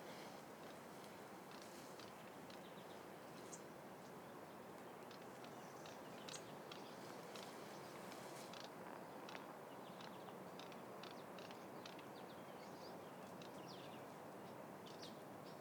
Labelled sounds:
Wrentit (Chamaea fasciata)
- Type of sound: song